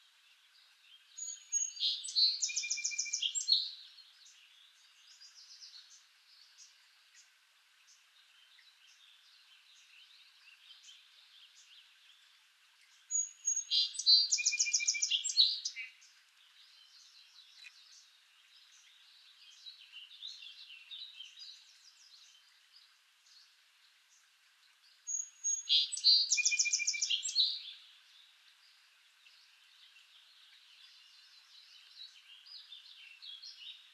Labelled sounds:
Song Sparrow (Melospiza melodia)
- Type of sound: song